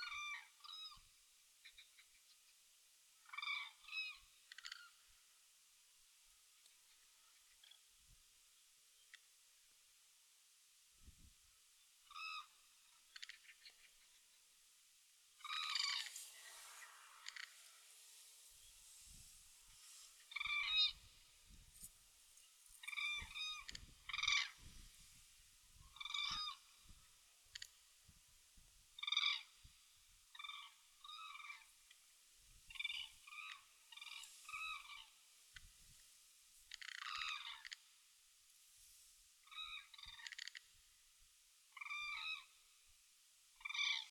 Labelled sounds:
Hooded Crane (Grus monacha)
- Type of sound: call